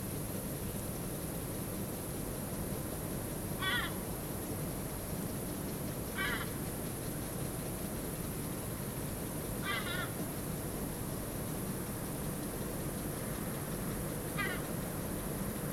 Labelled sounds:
European Herring Gull (Larus argentatus)
- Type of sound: nocturnal flight call
- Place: Moeskroen, Henegouwen, Waals Gewest, Belgium
- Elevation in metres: 40
- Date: 2020-08-09 01:15
- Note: gull spec